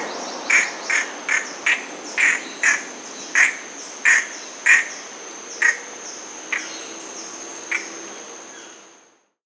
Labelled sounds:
Spot-crowned Barbet (Capito maculicoronatus)
- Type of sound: call
- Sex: male
- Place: Chagres, Provincia de Colón, Panama
- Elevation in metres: 50
- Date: 2019-02-13 16:00